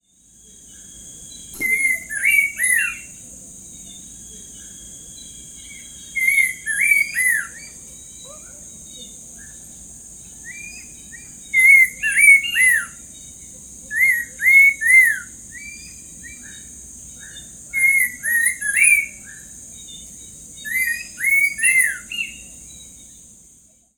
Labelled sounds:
Abbott's Babbler (Malacocincla abbotti)
- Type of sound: song
- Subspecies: olivacea
- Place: Air Hitam Dalam Mangroves, Penang, Malaysia
- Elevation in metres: 0
- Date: 2022-10-24 09:00